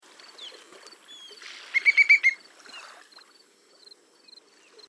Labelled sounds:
Hudsonian Whimbrel (Numenius hudsonicus)
- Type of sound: alarm call, flight call
- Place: Ocean Springs, Jackson County, Mississippi, United States
- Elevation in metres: 0
- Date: 2016-08-01 11:30
- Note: Bird seen on beach with Willets. Flushed several times silently but eventually called upon flushing once